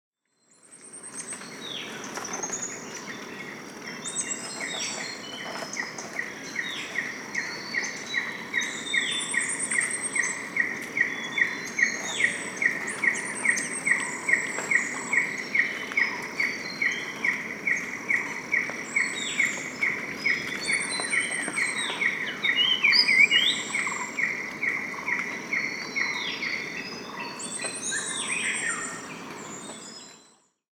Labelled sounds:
Malayan Partridge (Arborophila campbelli)
- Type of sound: song
- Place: Fraser's Hill, Pahang, Malaysia
- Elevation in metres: 1200
- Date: 2019-09-11 08:30